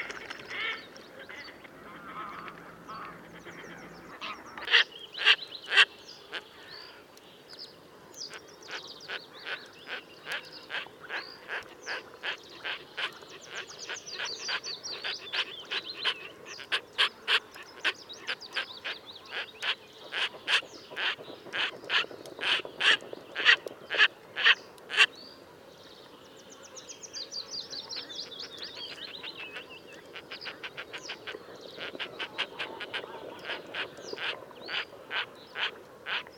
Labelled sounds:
Red-necked Grebe (Podiceps grisegena)
- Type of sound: song